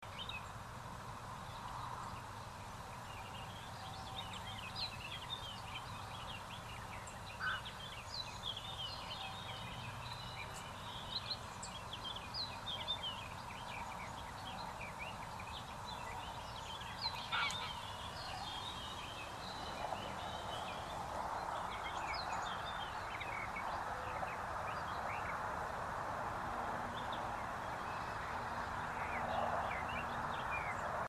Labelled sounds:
Greylag Goose (Anser anser)
- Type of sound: flight call
- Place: Handschuhsheimer Feld, (near Heidelberg), Baden-Württemberg, Germany
- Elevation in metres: 110
- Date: 2019-07-07 06:29